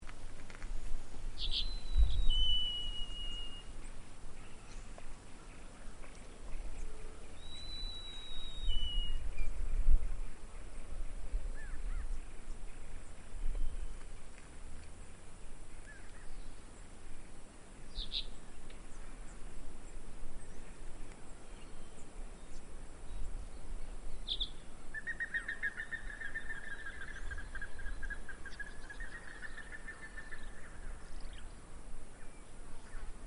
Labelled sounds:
Great Black Hawk (Buteogallus urubitinga)
- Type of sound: call
- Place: Pantanal Wildlife Center, MT, Brazil
- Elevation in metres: 110
- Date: 2011-09-01 09:27
- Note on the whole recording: Only one of the two birds seen. Two different call types - a high whistle and a grating cry. Some wind noise. Habitat is tropical deciduous woodland in dry season